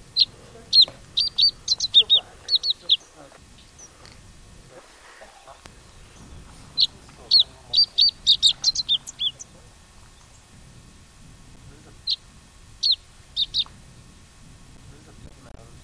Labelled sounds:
Tibetan Bunting (Emberiza koslowi)
- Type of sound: song